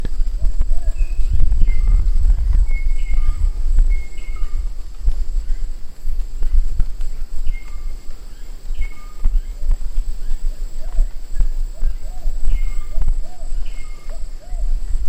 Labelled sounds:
Spangled Drongo (Dicrurus bracteatus)
- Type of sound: call
- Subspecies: morotensis
- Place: Jalan Logging Besar, East Morotai, Morotai Island, North Maluku, Indonesia
- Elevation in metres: 820
- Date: 2014-07-03 07:03
- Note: In logged forest